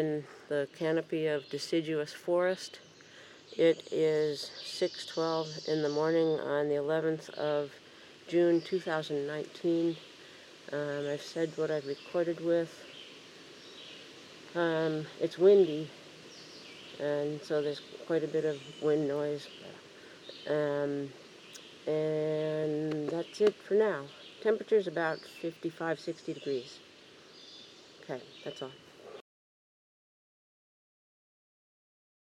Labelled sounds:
Red-eyed Vireo (Vireo olivaceus)